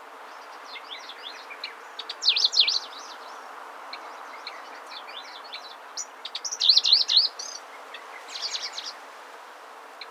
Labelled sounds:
Styan's Grasshopper Warbler (Helopsaltes pleskei)
- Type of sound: song